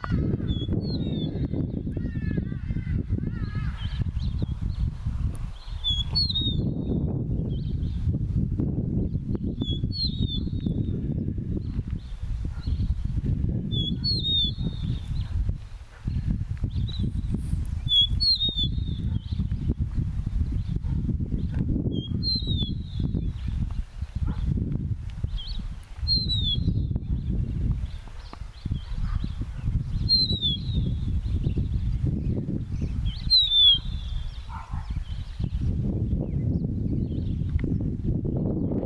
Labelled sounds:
Rufous-naped Lark (Mirafra africana)
- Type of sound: call